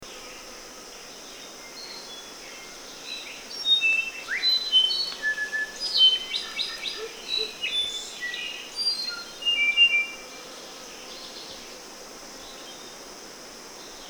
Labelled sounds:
Slate-colored Solitaire (Myadestes unicolor)
- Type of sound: song
- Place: Reserva de la Biosfera Selva el Ocote, Chiapas, Mexico
- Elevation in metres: 950
- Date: 2015-03-22 09:14